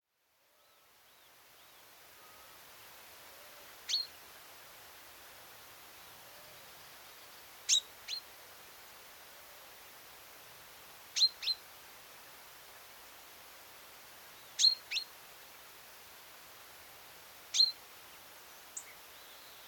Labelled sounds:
Common Chaffinch (Fringilla coelebs)
- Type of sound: call
- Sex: female, male
- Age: adult
- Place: Valle del Guadiato (near Villaviciosa de Córdoba), Córdoba, Andalucía, Spain
- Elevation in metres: 320
- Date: 2023-12-22
- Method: in the hand